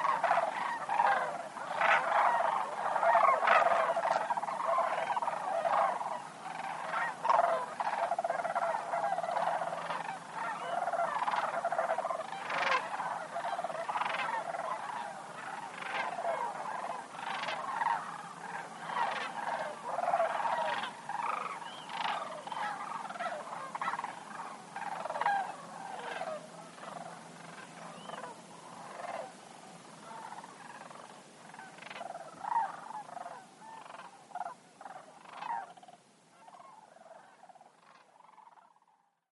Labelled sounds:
Sandhill Crane (Antigone canadensis)
- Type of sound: call